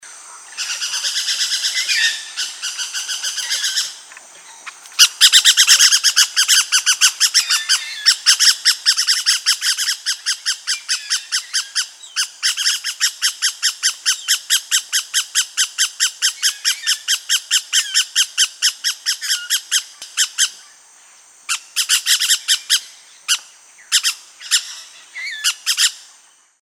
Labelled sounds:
Pearly Parakeet (Pyrrhura lepida)
- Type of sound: song
- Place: Serra dos Carajás. Road to Salobo, Brazil
- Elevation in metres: 660
- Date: 2002-02-03 17:24